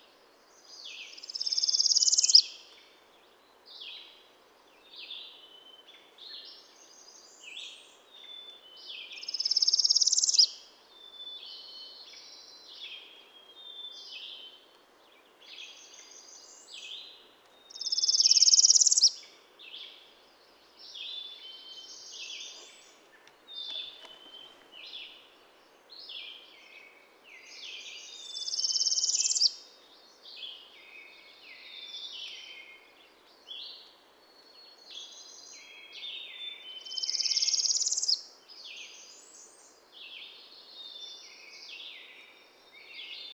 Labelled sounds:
Northern Parula (Setophaga americana)
- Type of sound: song